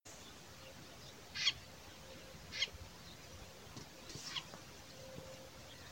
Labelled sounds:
Common Snipe (Gallinago gallinago)
- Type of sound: alarm call, flight call
- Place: Vardarac, Općina Bilje, Osijek-Baranja County, Croatia
- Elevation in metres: 80
- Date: 2021-10-12 08:30
- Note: by small chanell